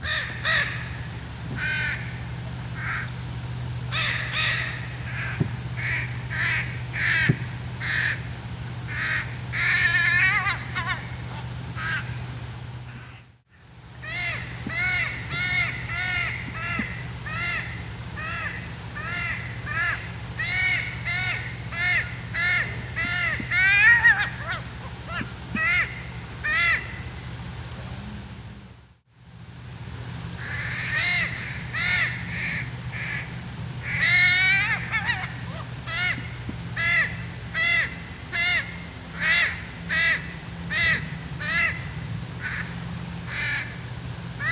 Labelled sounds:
American Crow (Corvus brachyrhynchos)